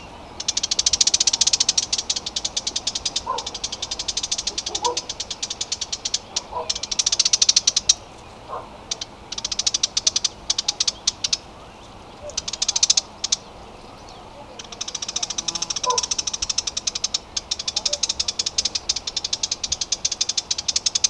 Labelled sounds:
Sardinian Warbler (Curruca melanocephala)
- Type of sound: alarm call